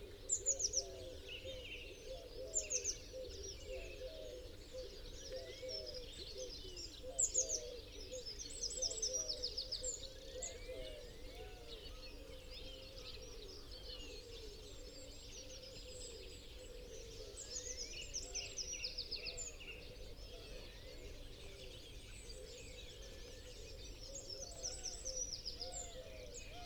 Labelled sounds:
Eurasian Blue Tit (Cyanistes caeruleus)